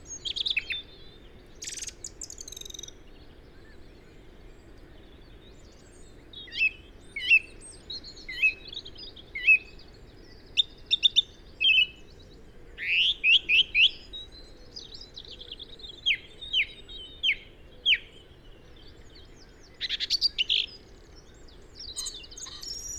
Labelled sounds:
Song Thrush (Turdus philomelos)
- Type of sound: song